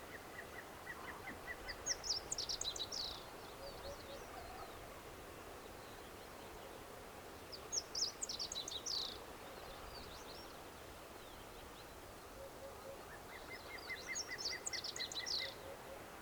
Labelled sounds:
Rock Bunting (Emberiza cia)
- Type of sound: song